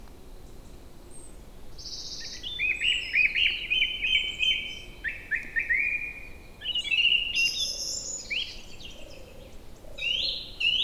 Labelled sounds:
Song Thrush (Turdus philomelos)
- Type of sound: song
- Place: Arrondissement de Poitiers (near Béruges), Vienne, Nouvelle-Aquitaine, France
- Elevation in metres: 130
- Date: 2023-06-27 09:30